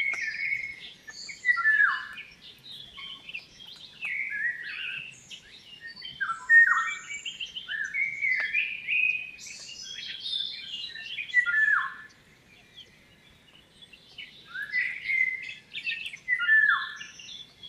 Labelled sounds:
Eurasian Golden Oriole (Oriolus oriolus)
- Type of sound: song